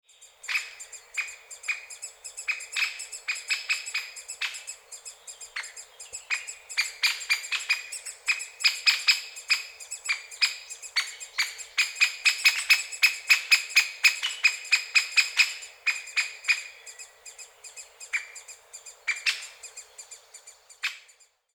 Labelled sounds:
Great Spotted Woodpecker (Dendrocopos major)
- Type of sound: alarm call, begging call
- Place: Gmina Lipowiec Kościelny (near Krępa), Mława County, Masovian Voivodeship, Poland
- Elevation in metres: 160
- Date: 2014-05-27 13:30